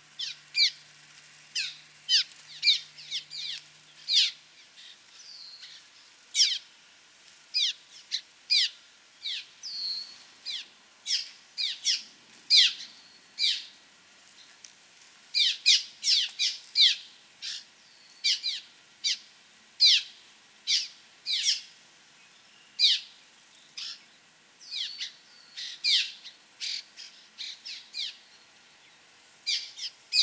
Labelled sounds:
American Cliff Swallow (Petrochelidon pyrrhonota)